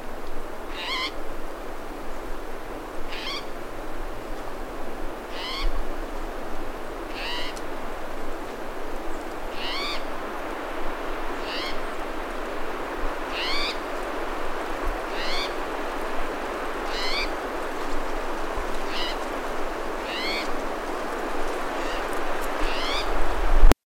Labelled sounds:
Spotted Towhee (Pipilo maculatus)
- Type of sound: call